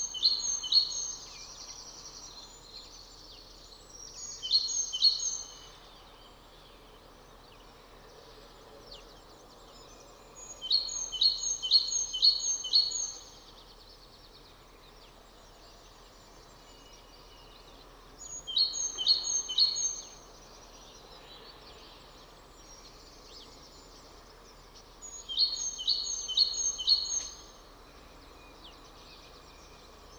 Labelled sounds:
Great Tit (Parus major)
- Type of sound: song